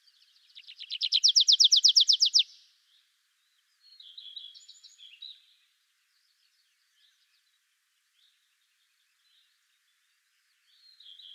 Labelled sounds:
Tree Pipit (Anthus trivialis)
- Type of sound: song